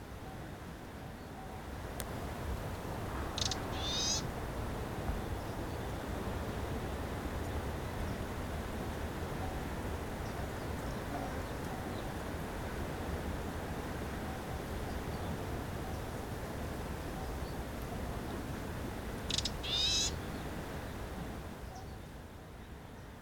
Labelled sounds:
Masked Gnatcatcher (Polioptila dumicola)
- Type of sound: call
- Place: Victoria, Entre Ríos, Argentina
- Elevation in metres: 10
- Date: 2021-09-05 15:00
- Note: Islas en frente a Rosario. Individuo vocalizando en un monte de Salix humboltiana y Tessaria integrifolia